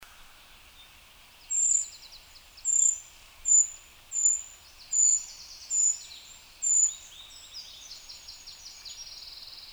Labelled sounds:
Eurasian Treecreeper (Certhia familiaris)
- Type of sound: call
- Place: Northaw, Herts, United Kingdom
- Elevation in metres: 120
- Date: 2013-04-08 06:57